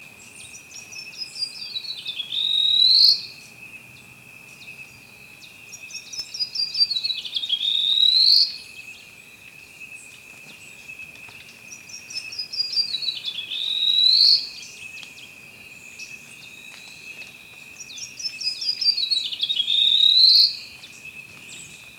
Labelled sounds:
Russet-crowned Warbler (Myiothlypis coronata)
- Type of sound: song
- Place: El Morro road, Merida, Venezuela
- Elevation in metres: 2000
- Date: 2000-07-29 07:00
- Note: ID certainty 100%. (Archiv. tape 113 side B track 38 seq. A)